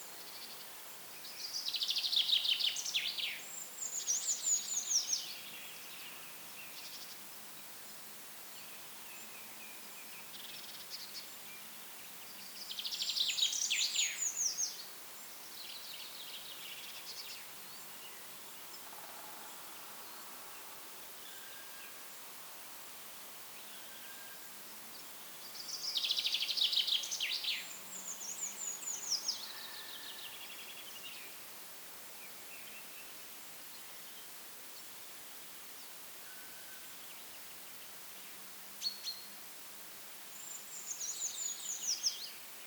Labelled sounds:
Eurasian Treecreeper (Certhia familiaris)